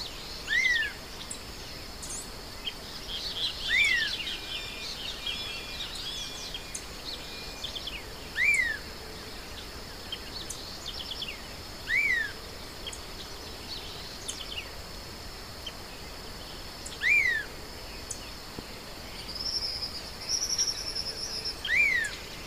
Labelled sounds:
Large Elaenia (Elaenia spectabilis)